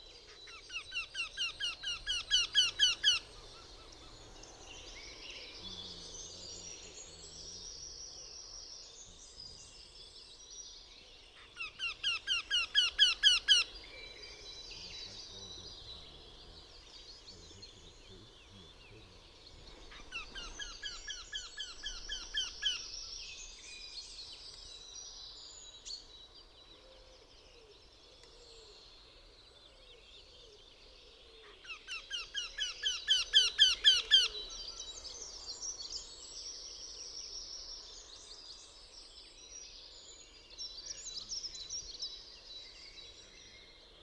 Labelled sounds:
Eurasian Wryneck (Jynx torquilla)
- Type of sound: song
- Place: Albrunna lund, Mörbylånga Municipality, Kalmar County, Sweden
- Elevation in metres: 20
- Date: 2022-05-01 07:00